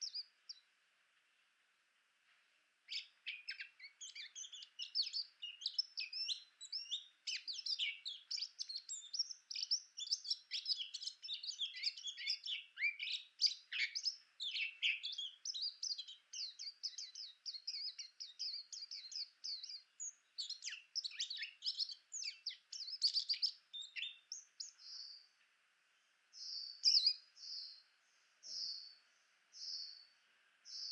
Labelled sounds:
Swinhoe's White-eye (Zosterops simplex)